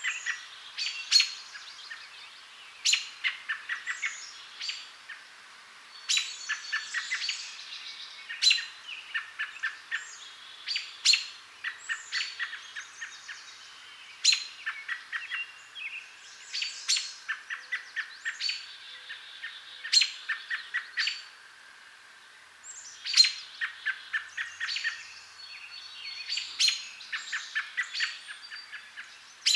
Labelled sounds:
American Robin (Turdus migratorius)